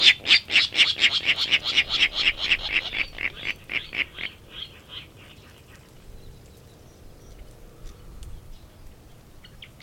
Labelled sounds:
Virginia Rail (Rallus limicola)
- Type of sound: song
- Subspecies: limicola
- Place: Rush Ranch Open Space, Solano County, California, United States
- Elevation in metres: 0
- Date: 2017-03-11 08:30